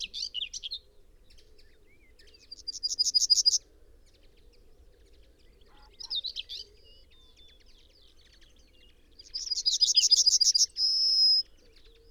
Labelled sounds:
Yellowhammer (Emberiza citrinella)
- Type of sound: song
- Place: Ryedale District (near West Lutton), North Yorkshire, England, United Kingdom
- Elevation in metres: 90
- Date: 2015-05-15 05:39